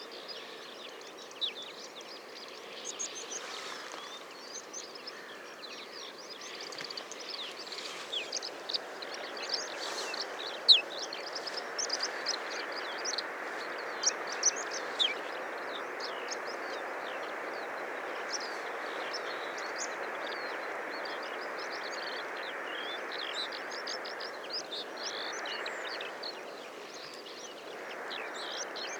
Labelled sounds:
Lapland Longspur (Calcarius lapponicus)
- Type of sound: call, flight call
- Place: Baie d'Authie, France
- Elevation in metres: 0
- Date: 2020-10-18 07:30